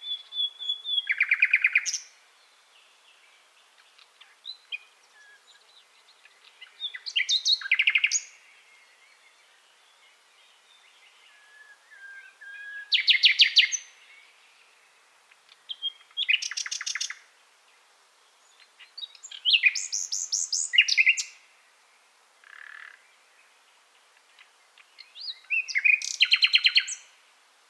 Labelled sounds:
Common Nightingale (Luscinia megarhynchos)